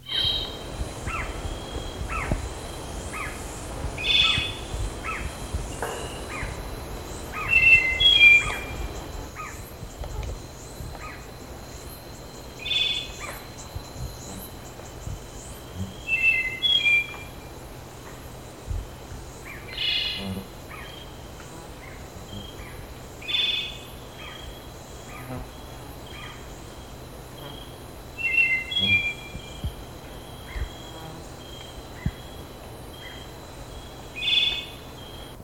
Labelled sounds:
Speckled Nightingale-Thrush (Catharus maculatus)
- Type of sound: song
- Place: Camp 1 Mirador, Volcan Sumaco, Provincia de Napo, Ecuador
- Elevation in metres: 1600
- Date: 2003-11-14 16:00